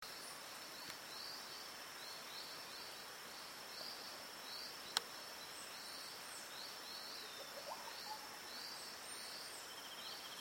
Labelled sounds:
Russet-backed Oropendola (Psarocolius angustifrons)
- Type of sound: song
- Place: Amalfi, Antioquia, Colombia
- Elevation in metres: 1500
- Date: 2016-03-12 09:00
- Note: One individual was heard at canopy on forest interior. Recording distance was aprox 20 meters